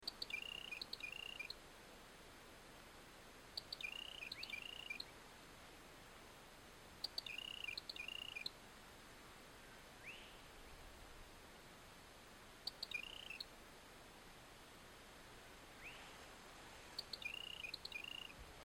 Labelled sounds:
Red-capped Robin (Petroica goodenovii)
- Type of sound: call
- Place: Kamarooka State Park, Victoria, Australia
- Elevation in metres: 190
- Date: 2014-11-13 08:30
- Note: A male in breeding plumage calling repeatedly from beside a track